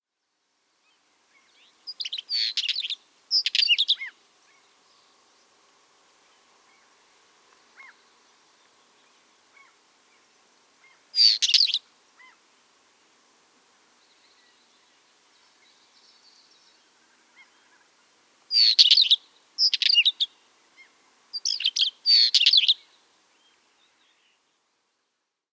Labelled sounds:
Northern Wheatear (Oenanthe oenanthe)
- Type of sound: song
- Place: Træna, Nordland, Norway
- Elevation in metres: 0
- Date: 2015-05-23 10:00